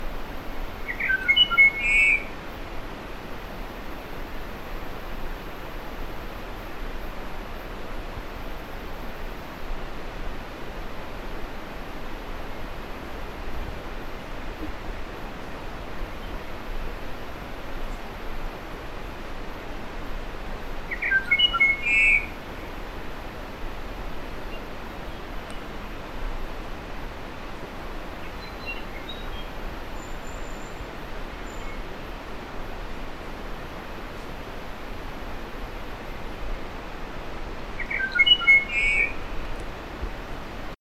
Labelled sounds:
Tui (Prosthemadera novaeseelandiae)
- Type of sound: song
- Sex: male
- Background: Huia (Heteralocha acutirostris)
- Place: Karangarua, Westland District, West Coast, New Zealand
- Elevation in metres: 380
- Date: 2018-01-24 12:00